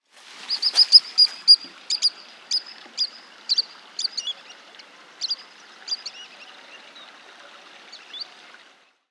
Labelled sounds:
Green Sandpiper (Tringa ochropus)
- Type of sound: flight call
- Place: Benahavís, Málaga, Andalucía, Spain
- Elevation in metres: 160
- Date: 2016-03-09 09:00